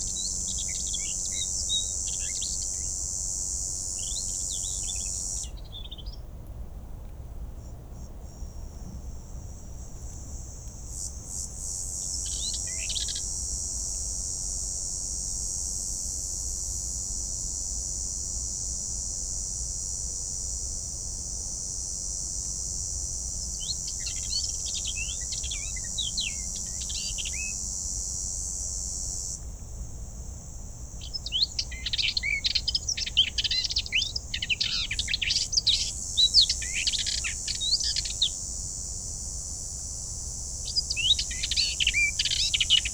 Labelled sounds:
Eastern Subalpine Warbler (Curruca cantillans)
- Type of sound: alarm call, song
- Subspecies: cantillans
- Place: Rovereto, Provincia di Trento, Trentino-Alto Adige, Italy
- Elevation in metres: 750
- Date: 2018-06-26 11:20